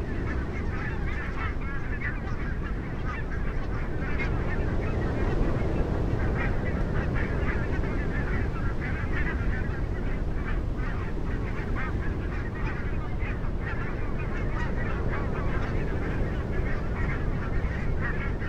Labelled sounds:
Barnacle Goose (Branta leucopsis)